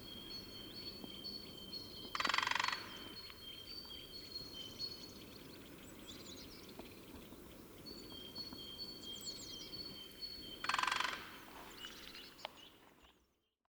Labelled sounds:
Lesser Spotted Woodpecker (Dryobates minor)